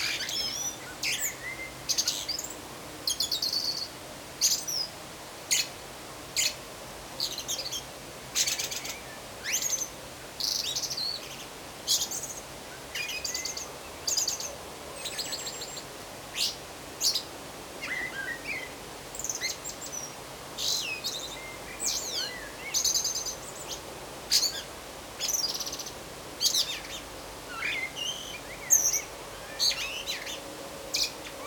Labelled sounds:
Common Blackbird (Turdus merula)
- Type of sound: subsong